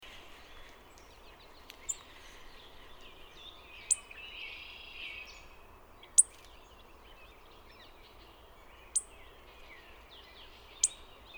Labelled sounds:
Nashville Warbler (Leiothlypis ruficapilla)
- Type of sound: call, flight call
- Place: Elsen's Hill, DuPage County, Illinois, United States
- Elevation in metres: 240
- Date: 2020-05-12 07:48